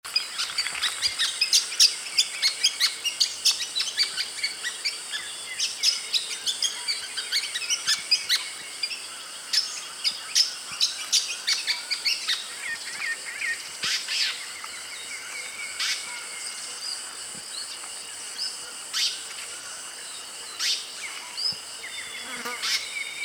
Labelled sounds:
Crested Malimbe (Malimbus malimbicus)
- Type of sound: song
- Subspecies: nigrifrons
- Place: Nsuta Forest, Ghana
- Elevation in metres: 60
- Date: 2016-04-13